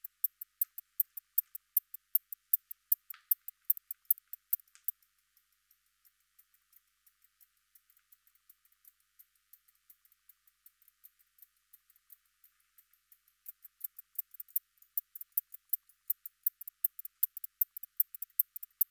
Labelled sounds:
Hvar Saw Bush-cricket (Barbitistes kaltenbachi)
- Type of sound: calling song